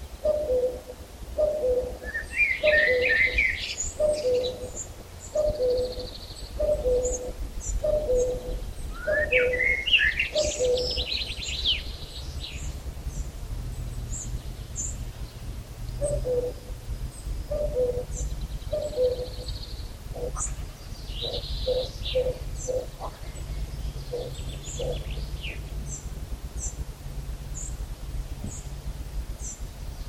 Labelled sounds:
Common Blackbird (Turdus merula)
- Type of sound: song